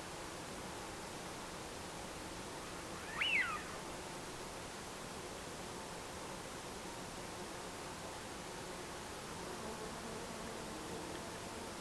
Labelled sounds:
Eurasian Wigeon (Mareca penelope)
- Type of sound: song